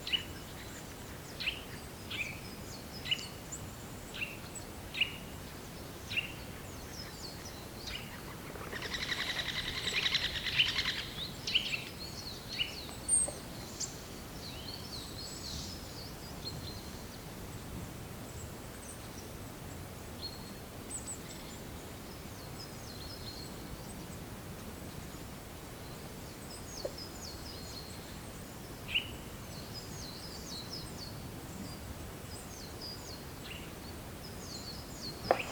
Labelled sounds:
Black Woodpecker (Dryocopus martius)